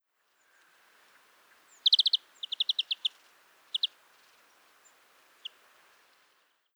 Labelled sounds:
European Greenfinch (Chloris chloris)
- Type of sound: call, flight call
- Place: Tartu, Tartu City, Tartu maakond, Estonia
- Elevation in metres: 70
- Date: 2020-12-27 11:30